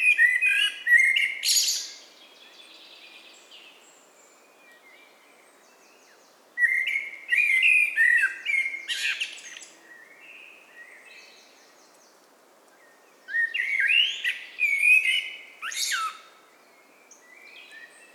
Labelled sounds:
Common Blackbird (Turdus merula)
- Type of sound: song